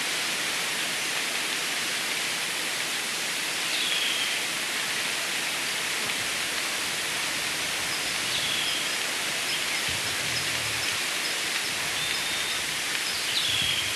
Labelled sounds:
Outcrop Sabrewing (Campylopterus calcirupicola)
- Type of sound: song